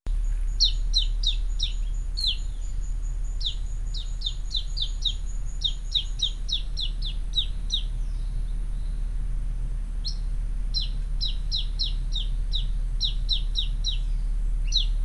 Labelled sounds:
Dot-winged Antwren (Microrhopias quixensis)
- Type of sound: call
- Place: Pipeline Road, Soberania National Park, Panama
- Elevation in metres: 70
- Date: 2017-12-12 08:35